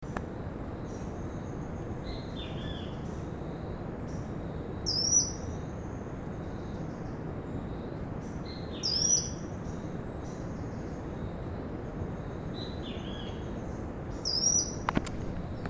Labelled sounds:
Ochre-lored Flatbill (Tolmomyias flaviventris)
- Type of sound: song
- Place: AutanaAtures, Amazonas, Venezuela
- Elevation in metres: 80
- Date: 2017-09-03 11:30